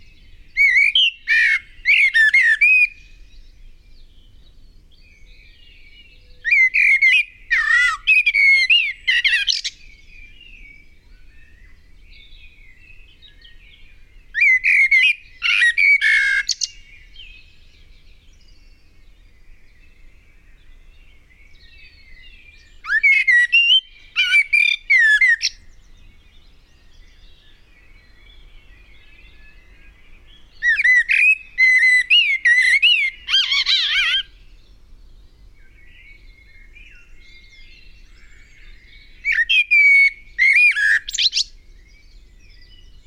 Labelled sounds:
Common Blackbird (Turdus merula)
- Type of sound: song